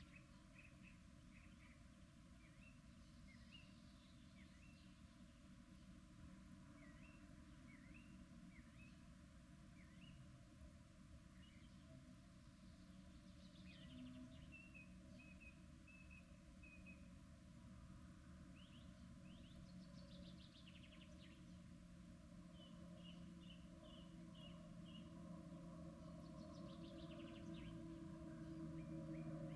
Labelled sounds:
Song Thrush (Turdus philomelos)
- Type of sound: song